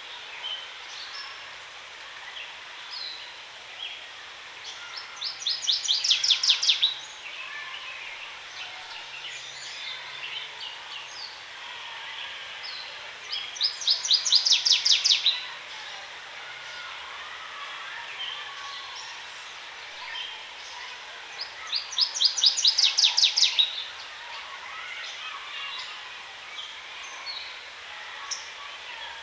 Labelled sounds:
Northern Waterthrush (Parkesia noveboracensis)
- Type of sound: song